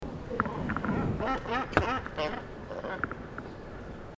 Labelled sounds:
Great Cormorant (Phalacrocorax carbo)
- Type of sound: call
- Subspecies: sinensis
- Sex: female, male
- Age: adult
- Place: Sheyakhah Oula, Aswan 1, Aswan Governorate, Egypt
- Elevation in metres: 90
- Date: 2022-01-20 08:30